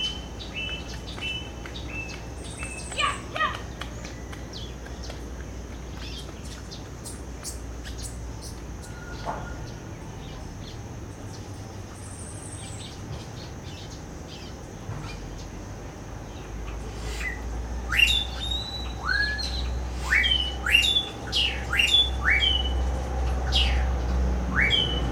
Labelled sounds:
Melodious Blackbird (Dives dives)